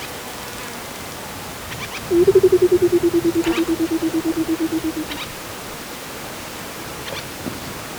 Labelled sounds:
White-browed Coucal (Centropus superciliosus)
- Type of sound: song
- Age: adult
- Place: Central Kanyamwa (near MIrogi), Ndhiwa, Homa Bay County, Kenya
- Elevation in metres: 1400
- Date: 2023-05-30 07:00